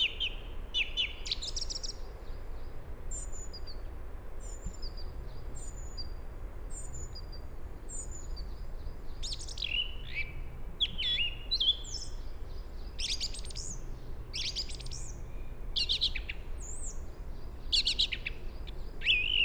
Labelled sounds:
Song Thrush (Turdus philomelos)
- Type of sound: song